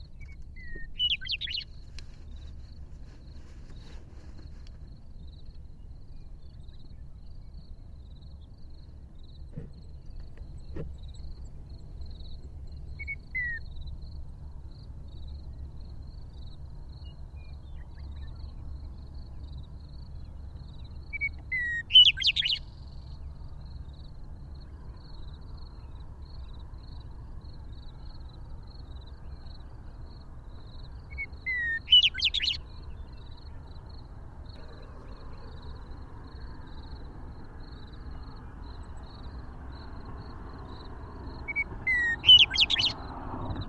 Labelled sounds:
Western Meadowlark (Sturnella neglecta)
- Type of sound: song
- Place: San Rafael, Nuevo León, Mexico
- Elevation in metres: 1900
- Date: 2017-05-17 09:30